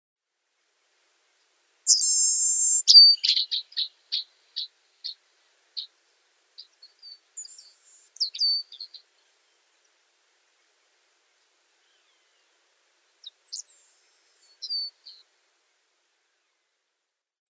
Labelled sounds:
White-browed Blackbird (Leistes superciliaris)
- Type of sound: song
- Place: Estancia El Potrero (alrededores casco), Gualeguaychu_Entre Rios, Argentina
- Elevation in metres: 60